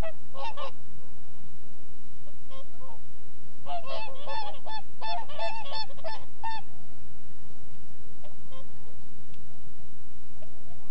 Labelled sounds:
Whooper Swan (Cygnus cygnus)
- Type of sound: nocturnal flight call